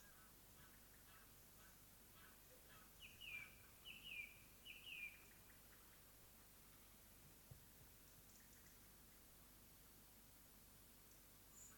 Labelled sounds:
Song Thrush (Turdus philomelos)
- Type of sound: song